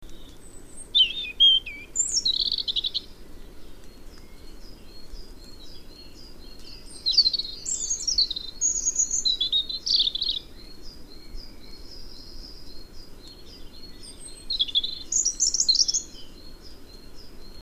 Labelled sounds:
European Robin (Erithacus rubecula)
- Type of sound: song
- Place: F65 - GEDRE, Ayrues, France
- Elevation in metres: 1200
- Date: 2010-05-28